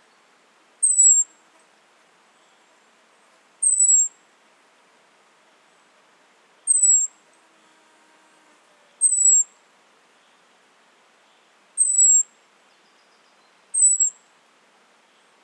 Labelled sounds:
European Robin (Erithacus rubecula)
- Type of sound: alarm call